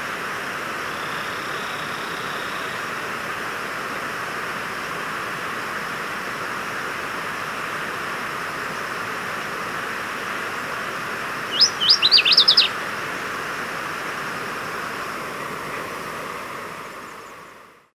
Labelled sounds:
Black-lored Yellowthroat (Geothlypis auricularis)
- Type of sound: song